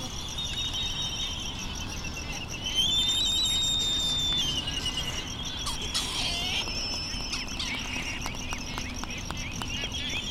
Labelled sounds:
Laysan Albatross (Phoebastria immutabilis)